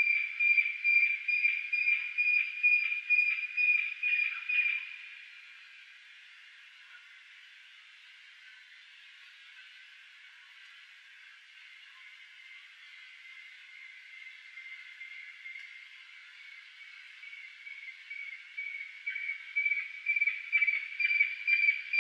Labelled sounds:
Eared Quetzal (Euptilotis neoxenus)
- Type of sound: song